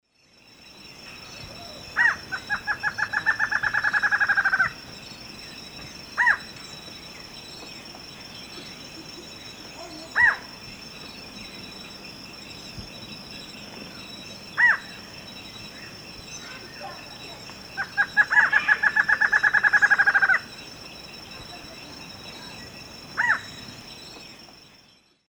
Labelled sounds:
Lined Antshrike (Thamnophilus tenuepunctatus)
- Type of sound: call, song
- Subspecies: tenuifasciatus
- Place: Sucumbíos: Coca Falls-Lago Agrio road, Ecuador
- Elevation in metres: 1150